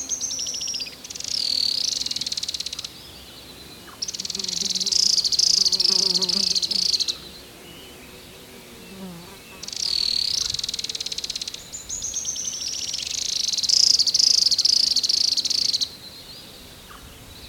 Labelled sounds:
Short-billed Canastero (Asthenes baeri)
- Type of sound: dawnsong